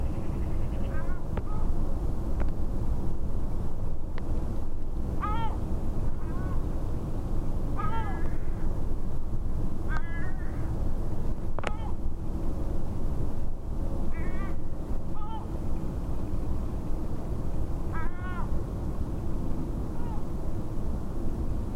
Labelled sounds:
European Herring Gull (Larus argentatus)
- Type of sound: nocturnal flight call
- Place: Fléron, Liège, Wallonie, Belgium
- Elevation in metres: 200
- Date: 2022-03-17 02:00